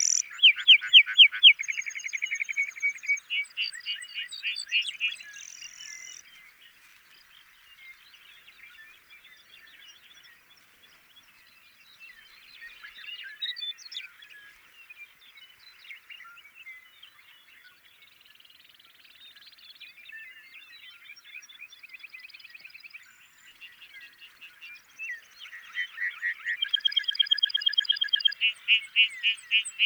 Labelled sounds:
Lark Bunting (Calamospiza melanocorys)
- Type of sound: song